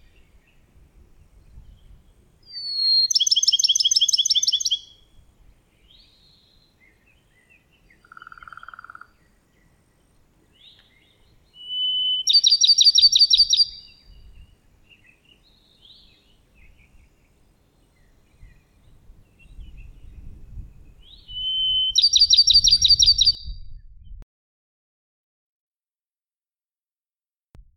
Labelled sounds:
Bachman's Sparrow (Peucaea aestivalis)
- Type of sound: song